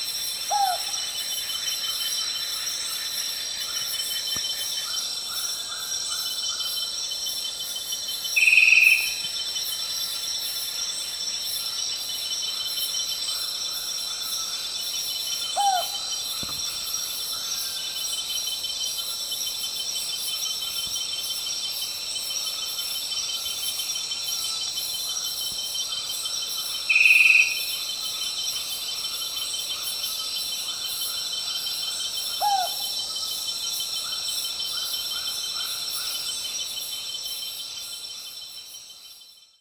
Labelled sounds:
Sunda Scops Owl (Otus lempiji)
- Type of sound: song